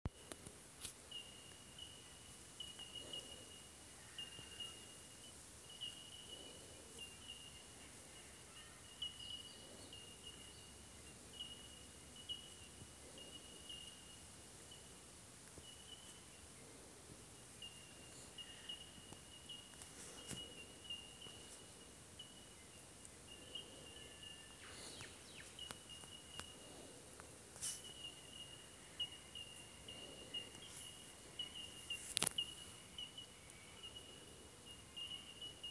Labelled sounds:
Bell Miner (Manorina melanophrys)
- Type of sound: call
- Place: Faulconbridge, Blue Mountains City Council, New South Wales, Australia
- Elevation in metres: 440
- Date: 2019-02-11 07:55
- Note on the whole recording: The location is a lookout overlooking a valley with a river that the birds were calling from